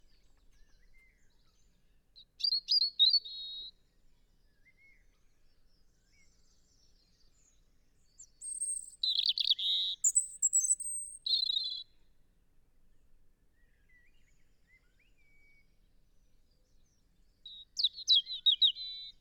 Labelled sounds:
European Robin (Erithacus rubecula)
- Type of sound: song
- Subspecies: melophilus
- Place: Ryedale District (near Helperthorpe), North Yorkshire, England, United Kingdom
- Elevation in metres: 80
- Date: 2019-03-01 06:22